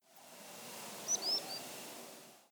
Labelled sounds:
Common Sandpiper (Actitis hypoleucos)
- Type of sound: nocturnal flight call
- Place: Cordes-sur-Ciel, Tarn, Occitanie, France
- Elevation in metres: 300
- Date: 2020-08-07 03:55